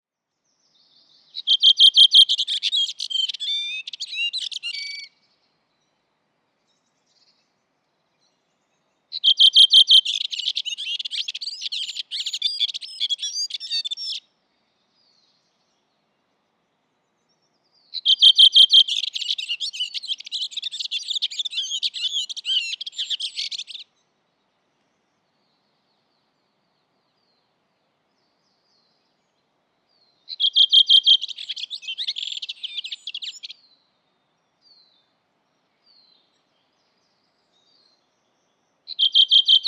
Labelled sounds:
Redwing (Turdus iliacus)
- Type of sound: song
- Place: Bådahällan, Umeå Municipality, Västerbotten County, Sweden
- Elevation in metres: 0
- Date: 2023-05-22 09:00